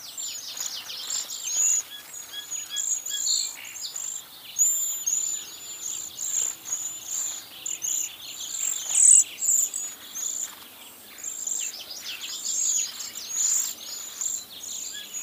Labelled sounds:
Cedar Waxwing (Bombycilla cedrorum)